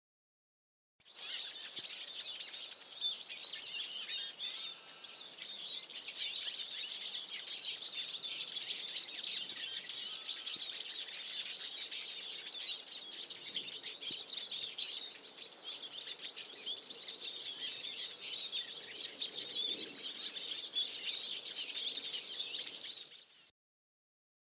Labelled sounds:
Eurasian Siskin (Spinus spinus)
- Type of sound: song
- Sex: female, male
- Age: adult
- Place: Barèges, Hautes-Pyrénées, Occitanie, France
- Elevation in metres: 2300
- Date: 2021-02-27 14:30
- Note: Recorded with a ZOOM H4n. Low cut EQ. Lot of Eurasian siskin singing in a mountain pine